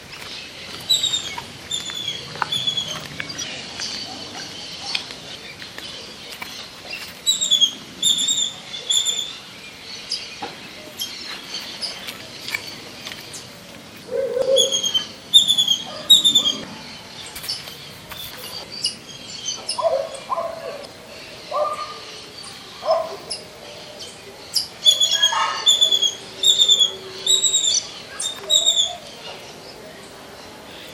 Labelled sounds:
Plumbeous Kite (Ictinia plumbea)
- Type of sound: song
- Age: adult
- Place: Reserva do Setor Sítio de Recreio Caraíbas-Goiânia, Goiás, Brazil
- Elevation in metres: 750
- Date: 2020-11-19 17:44